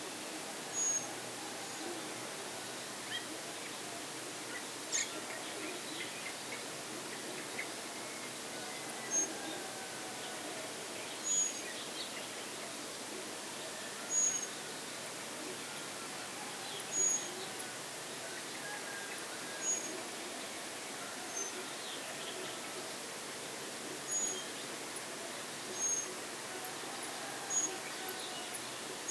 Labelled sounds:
Common Blackbird (Turdus merula)
- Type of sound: call, subsong
- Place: Tierra de Barros (near Hornachos), Badajoz, Extremadura, Spain
- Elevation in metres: 550
- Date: 2020-05-01 06:30